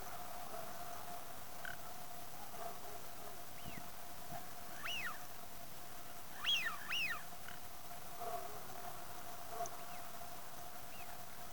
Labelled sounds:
Eurasian Wigeon (Mareca penelope)
- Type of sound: call
- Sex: male
- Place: Tacumshin Lake (East End), County Wexford, Ireland
- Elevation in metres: 0
- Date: 2023-10-15 20:00